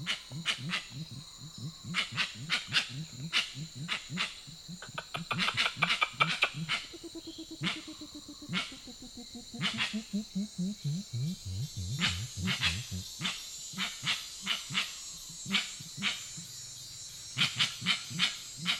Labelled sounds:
Grey-winged Trumpeter (Psophia crepitans)